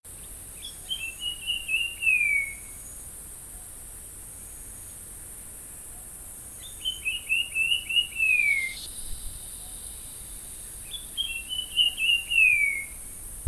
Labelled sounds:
Honeyguide Greenbul (Baeopogon indicator)
- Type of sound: song
- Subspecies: leucurus
- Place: Western Area Forest Reserve, Sierra Leone
- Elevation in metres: 100
- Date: 2022-12-02 09:30